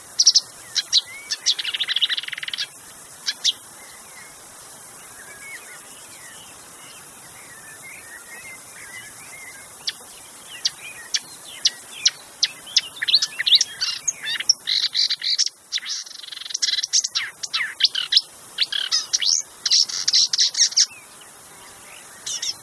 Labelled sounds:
Marsh Warbler (Acrocephalus palustris)
- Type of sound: song